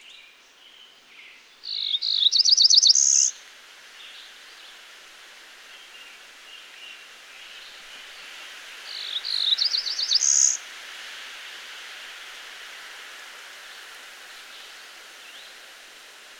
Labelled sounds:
Cerulean Warbler (Setophaga cerulea)
- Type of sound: song